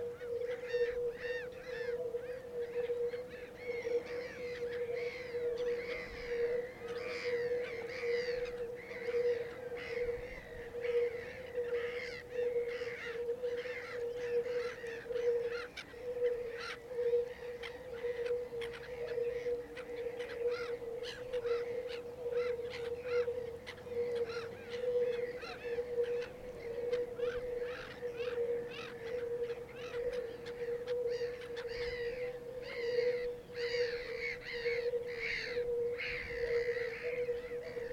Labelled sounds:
Black-headed Gull (Chroicocephalus ridibundus)